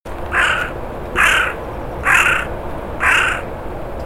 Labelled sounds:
Carrion Crow (Corvus corone)
- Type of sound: call
- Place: Haagse Bos O, Den Haag, ZH, Netherlands
- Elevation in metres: 20
- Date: 2020-02-25 12:00